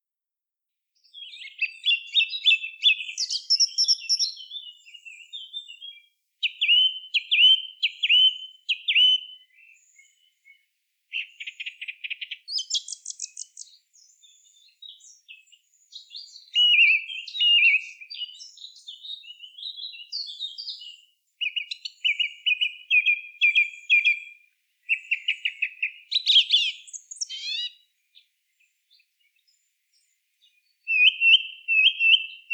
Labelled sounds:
Song Thrush (Turdus philomelos)
- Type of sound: song
- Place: Detmold, Lippe, Nordrhein-Westfalen, Germany
- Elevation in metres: 160
- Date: 2017-05-24 16:16